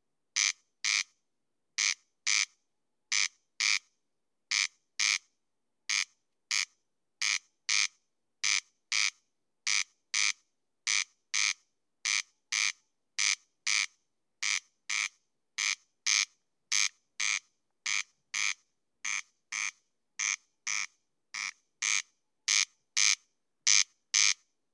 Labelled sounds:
Corn Crake (Crex crex)
- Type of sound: song